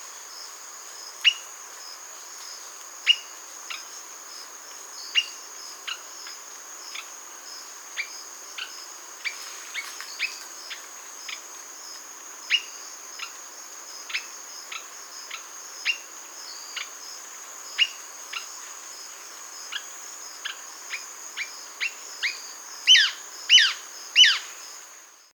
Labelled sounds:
Ochre-bellied Flycatcher (Mionectes oleagineus)